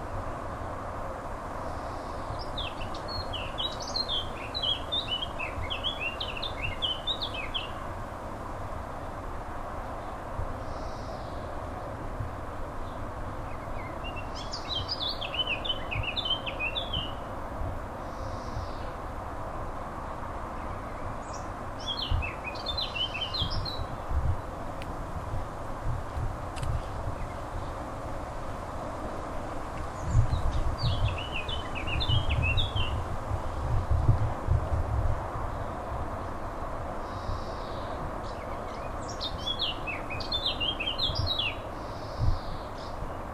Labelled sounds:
Eurasian Blackcap (Sylvia atricapilla)
- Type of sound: song